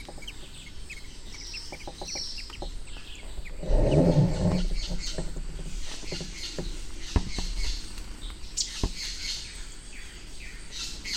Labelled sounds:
Streak-capped Antwren (Terenura maculata)
- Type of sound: call